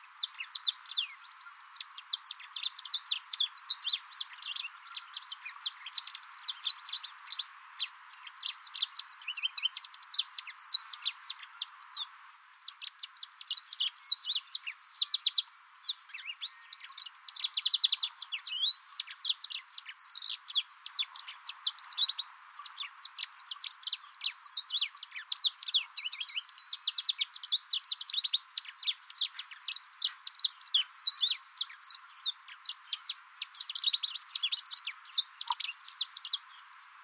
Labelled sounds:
White-bellied Canary (Crithagra dorsostriata)
- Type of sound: song